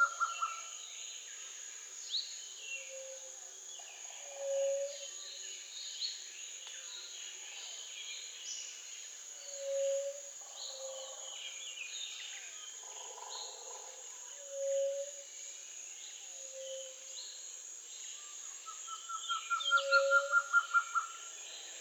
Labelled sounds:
Blue-crowned Trogon (Trogon curucui)
- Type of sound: song